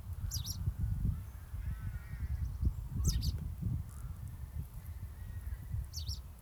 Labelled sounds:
White Wagtail (Motacilla alba)
- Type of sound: call
- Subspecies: yarrellii
- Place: Craven District (near Austwick), North Yorkshire, England, United Kingdom
- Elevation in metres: 150
- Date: 2024-03-19 14:30